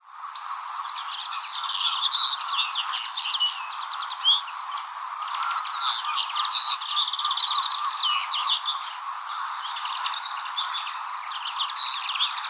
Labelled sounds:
Common Linnet (Linaria cannabina)
- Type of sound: song
- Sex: male
- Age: adult
- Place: Bonchurch Down (near Ventnor), Isle of Wight, England, United Kingdom
- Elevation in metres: 220
- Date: 2021-04-04 08:00
- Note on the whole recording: Modified. High pass. Amp. Fade